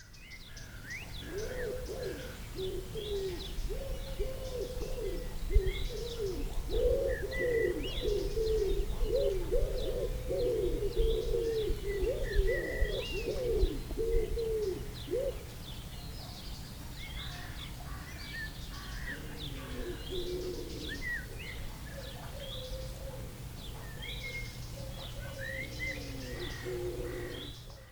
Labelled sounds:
Common Wood Pigeon (Columba palumbus)
- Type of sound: song
- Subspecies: palumbus
- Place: Satigny, Genève, Switzerland
- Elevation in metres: 480
- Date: 2013-06-02 05:30